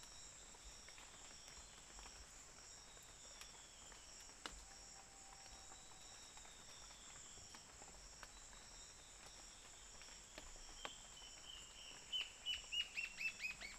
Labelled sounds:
Peruvian Warbling Antbird (Hypocnemis peruviana)
- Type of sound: song